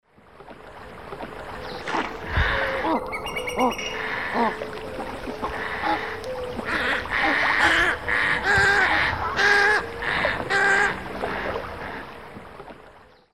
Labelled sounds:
Tricolored Heron (Egretta tricolor)
- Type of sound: flight call
- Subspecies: ruficollis
- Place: Manabí: S of San Vicente, Ecuador
- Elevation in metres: 0